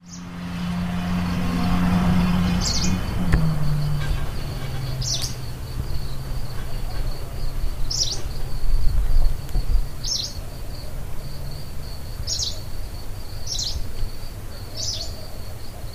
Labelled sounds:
Green Warbler (Phylloscopus nitidus)
- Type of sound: call
- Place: Hilf - water treatment plant, Oman
- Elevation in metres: 10
- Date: 2014-10-05 09:00
- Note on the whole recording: A migrant bird calling from an orchard by a busy main road. A scarce passage migrant through Oman. Two birds present, but only one audible here. Long periods of silence, punctuated by bursts of calling such as this one